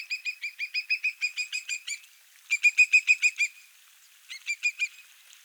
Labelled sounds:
Hudsonian Whimbrel (Numenius hudsonicus)
- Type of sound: alarm call, call, flight call
- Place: Topolobampo, Ahome, Sinaloa, Mexico
- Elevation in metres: 40
- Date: 2020-03-02 08:30